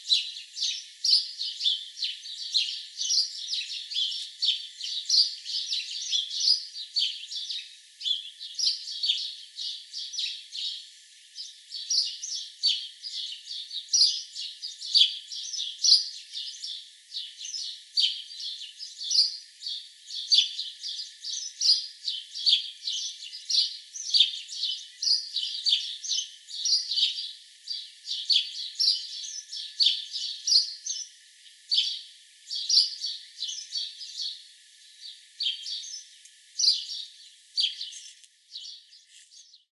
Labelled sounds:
House Sparrow (Passer domesticus)
- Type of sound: song